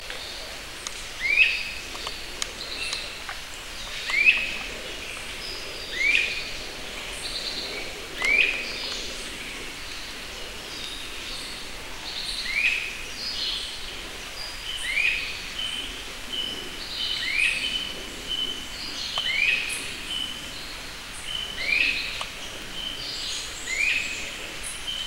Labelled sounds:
Great Crested Flycatcher (Myiarchus crinitus)